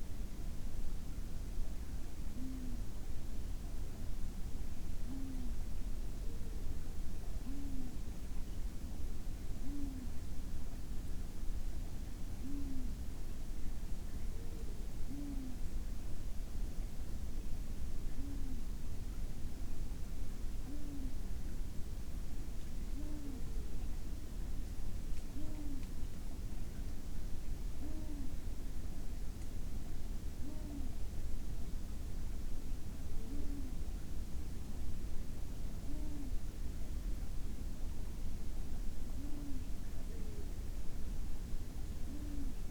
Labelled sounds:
Long-eared Owl (Asio otus)